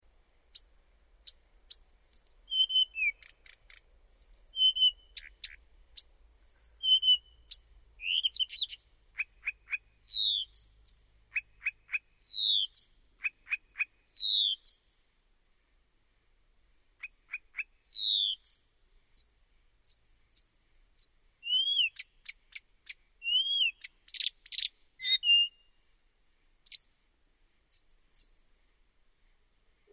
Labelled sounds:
Blyth's Reed Warbler (Acrocephalus dumetorum)
- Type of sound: song
- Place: Sēja, Latvia
- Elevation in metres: 30
- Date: 2008-06-14 02:30
- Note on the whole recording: The second half of the same song that starts in XC113343, without a gap (file was cut in two to reduce size below limit)